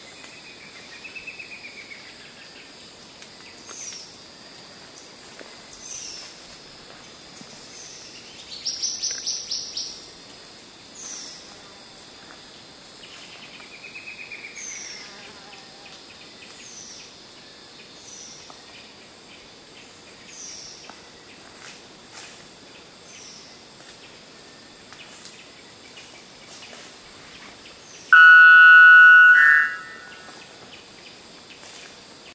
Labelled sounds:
White Bellbird (Procnias albus)
- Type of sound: song